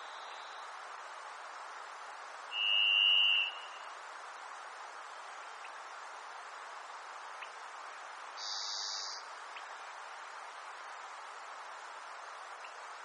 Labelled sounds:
Varied Thrush (Ixoreus naevius)
- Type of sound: song